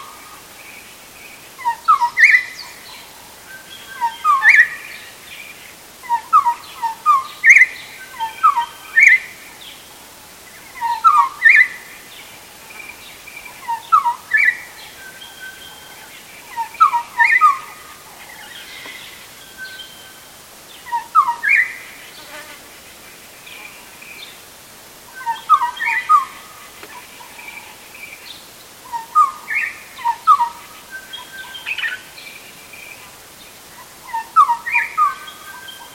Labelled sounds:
Southern Boubou (Laniarius ferrugineus)
- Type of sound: song